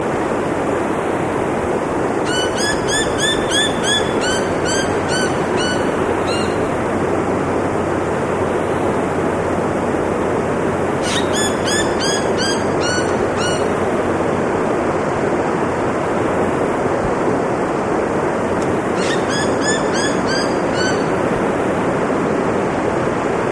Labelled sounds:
Belford's Melidectes (Melidectes belfordi)
- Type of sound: song
- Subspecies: joiceyi
- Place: Darnell Ridge, Freeport, Papua, Indonesia
- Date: 2002-04-12 08:45